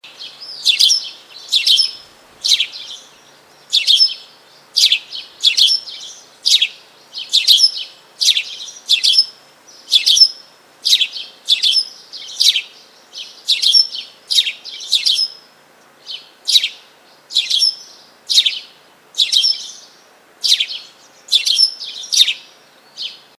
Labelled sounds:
Spanish Sparrow (Passer hispaniolensis)
- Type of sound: call
- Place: Brac, Postira env., Croatia
- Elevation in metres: 140
- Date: 2019-06-20 17:28